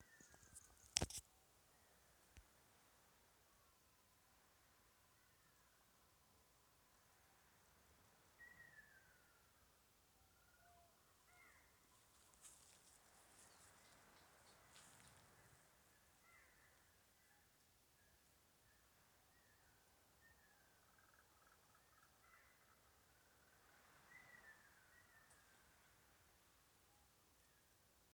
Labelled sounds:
Ruddy Kingfisher (Halcyon coromanda)
- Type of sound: song
- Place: Ishigaki Island--Ida Beach Trail near Funauki, Japan
- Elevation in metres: 2
- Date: 2019-04-11 19:17
- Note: I believe the barking call heard in this recording is a Ryukyu Scops Owl (there's also a frog in the background), but my focus was the whistly series of falling notes. I heard this vocalization several times on Iriomote, and also on Kuroshima. It seemed to be produced only around dawn and dusk (the latter, in the case of this recording). There were multiple individuals present at the time and location of this recording, which was taken at dusk in a thick forest near the coast, but I did not get a visual, and they seemed a ways off, perhaps midway up the trees or in the canopy, though it was hard to be sure. The recording has not been modified